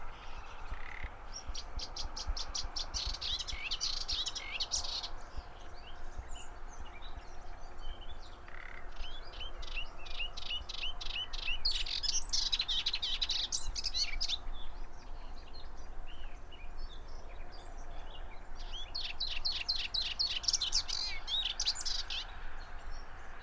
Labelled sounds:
Melodious Warbler (Hippolais polyglotta)
- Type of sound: song
- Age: adult
- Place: Arrondissement de Rochefort (near Saint-Denis-d'Oléron), Charente-Maritime, Nouvelle-Aquitaine, France
- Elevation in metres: 0
- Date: 2022-07-02 06:30